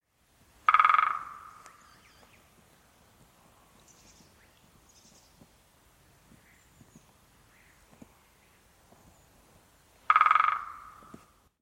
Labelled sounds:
Great Spotted Woodpecker (Dendrocopos major)
- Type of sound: drumming
- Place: Tarvastu Parish, Viljandi maakond, Estonia
- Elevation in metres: 70
- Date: 2017-03-20 12:00